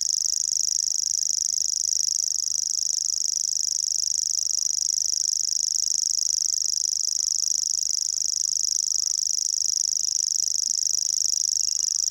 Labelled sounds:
Common Grasshopper Warbler (Locustella naevia)
- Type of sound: song